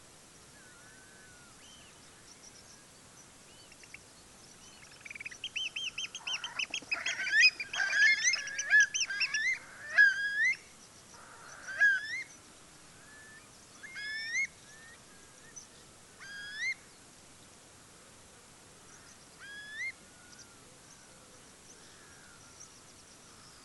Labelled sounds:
Eurasian Curlew (Numenius arquata)
- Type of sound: flight call
- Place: Ballycotton, County Cork, Ireland
- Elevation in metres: 0
- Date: 2022-07-26 07:00